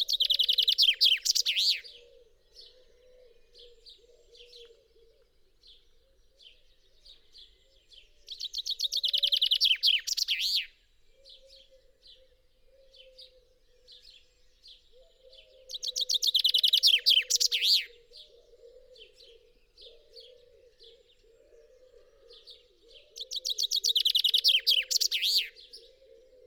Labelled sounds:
Common Chaffinch (Fringilla coelebs)
- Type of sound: song